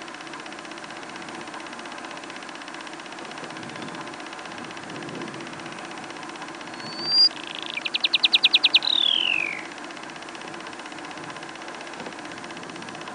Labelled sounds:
African Rock Pipit (Anthus crenatus)
- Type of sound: song